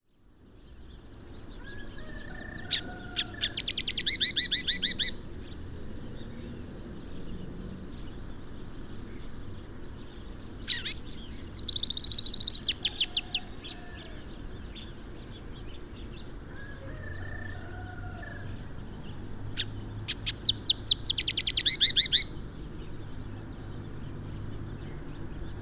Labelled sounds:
White-throated Towhee (Melozone albicollis)
- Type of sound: song
- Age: adult
- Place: Santa Cruz Xoxocotlán, Santa Cruz Xoxocotlán, Oaxaca, Mexico
- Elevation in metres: 1500
- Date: 2020-08-29 07:30
- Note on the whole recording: Bird singing among the branches of a guamuchil tree (Pithecellobium dulce), at 10 m from the observer who recorded from his roof. Vegetation type: suburban. Equipment: Tascam DR-40 Recorder and Ornitronik 23" Parabolic Microphone